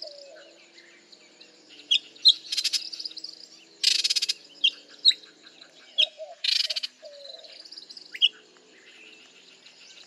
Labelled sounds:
Streak-backed Oriole (Icterus pustulatus)
- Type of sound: dawn song